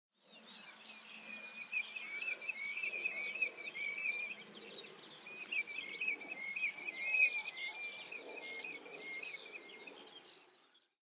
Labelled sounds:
European Golden Plover (Pluvialis apricaria)
- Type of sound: call
- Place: Hohennauen, Brandenburg, Germany
- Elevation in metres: 25
- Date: 2010-03-31 07:55